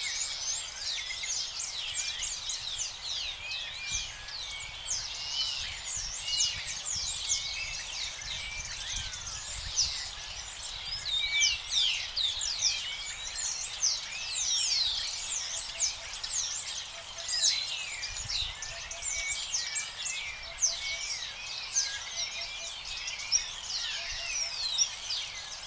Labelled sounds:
Spotless Starling (Sturnus unicolor)